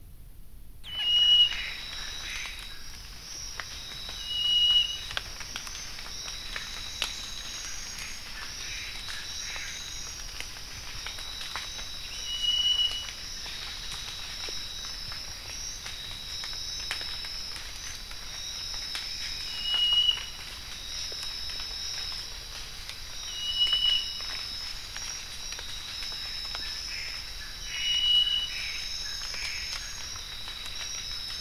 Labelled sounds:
Tawny-crowned Greenlet (Tunchiornis ochraceiceps)